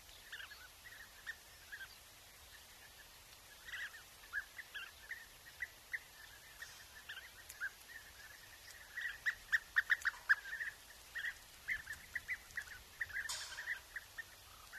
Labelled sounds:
European Bee-eater (Merops apiaster)